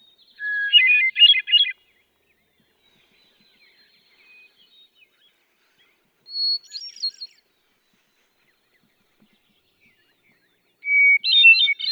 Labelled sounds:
Hermit Thrush (Catharus guttatus)
- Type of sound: song